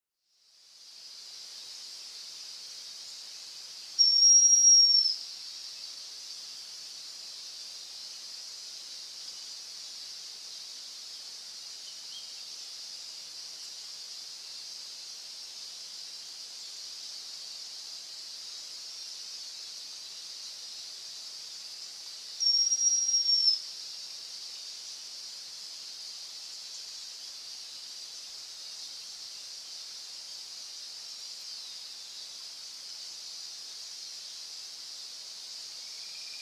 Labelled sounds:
Maroon-belted Chat-Tyrant (Ochthoeca thoracica)